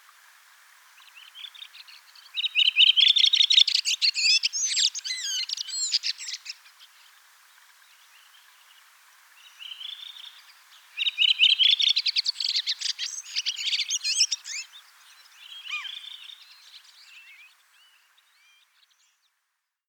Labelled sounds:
Redwing (Turdus iliacus)
- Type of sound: song